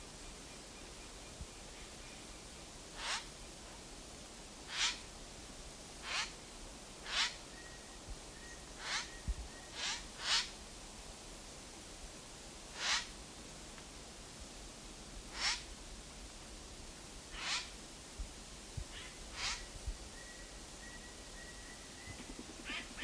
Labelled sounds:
Black-collared Jay (Cyanolyca armillata)